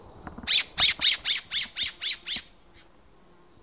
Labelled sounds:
California Scrub Jay (Aphelocoma californica)
- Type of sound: flight call
- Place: Big Morongo Canyon Preserve, Morongo Valley, San Bernardino County, CA, United States
- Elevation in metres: 750
- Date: 2019-08-22 08:00